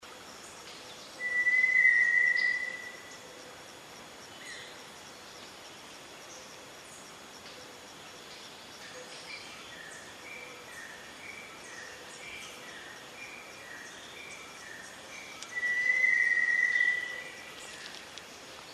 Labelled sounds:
Little Tinamou (Crypturellus soui)
- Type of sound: song
- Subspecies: harterti
- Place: Hacienda La Clementina, Los Ríos, Ecuador
- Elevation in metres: 50
- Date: 2011-07-04 09:00
- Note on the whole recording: Registrado al interior de una vieja plantación de Teca (Tectona grandis)